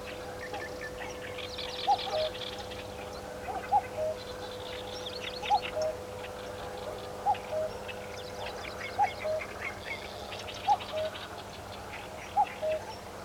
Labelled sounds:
Pallas's Grasshopper Warbler (Helopsaltes certhiola)
- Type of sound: song